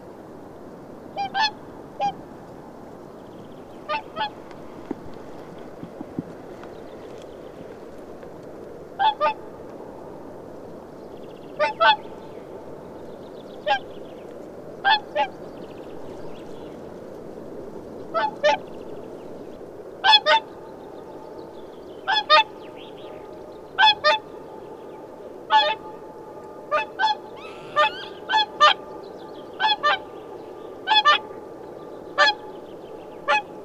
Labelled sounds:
Whooper Swan (Cygnus cygnus)